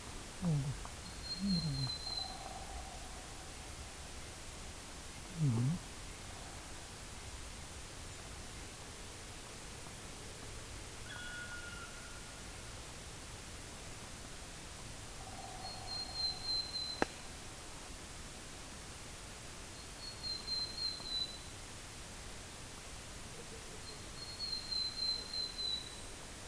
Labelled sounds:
Willow Tit (Poecile montanus)
- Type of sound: song